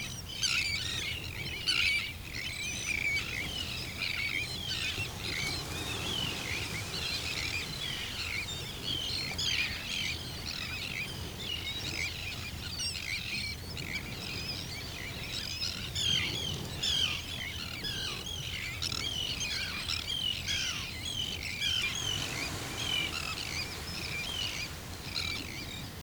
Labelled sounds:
Sandwich Tern (Thalasseus sandvicensis)
- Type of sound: call